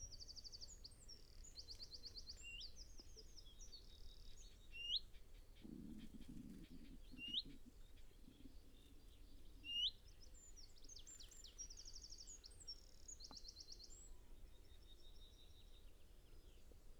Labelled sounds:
Willow Warbler (Phylloscopus trochilus)
- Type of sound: call
- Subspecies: trochilus
- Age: adult
- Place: Ryedale District (near Weaverthorpe), North Yorkshire, England, United Kingdom
- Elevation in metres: 130
- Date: 2023-06-03 06:32